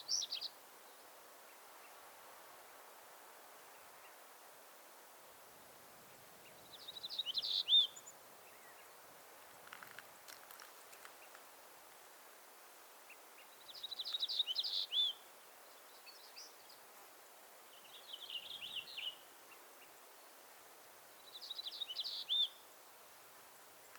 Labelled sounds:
Black-throated Grey Warbler (Setophaga nigrescens)
- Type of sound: song